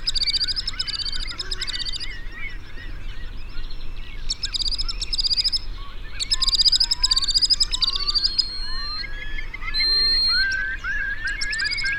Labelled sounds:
Common Sandpiper (Actitis hypoleucos)